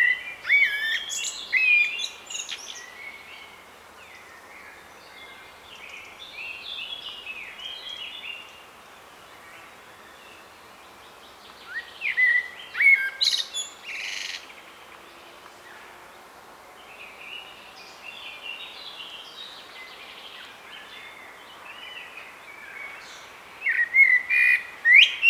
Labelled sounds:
Common Blackbird (Turdus merula)
- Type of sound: song